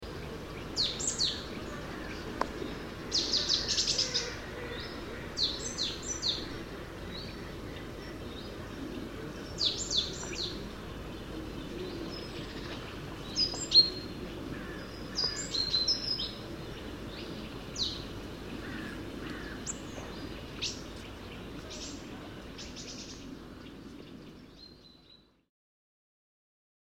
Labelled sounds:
Coal Tit (Periparus ater)
- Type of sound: song
- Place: Le Montellier, Ain, Auvergne-Rhône-Alpes, France
- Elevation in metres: 280
- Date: 2018-09-09 10:00